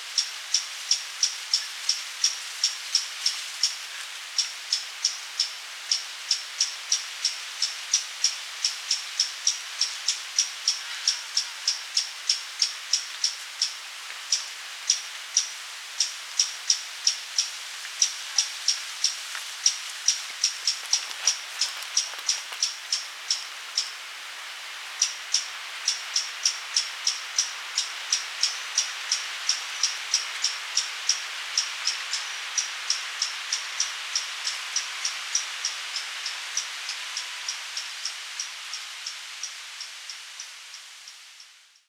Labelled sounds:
Plain Flowerpecker (Dicaeum minullum)
- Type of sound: alarm call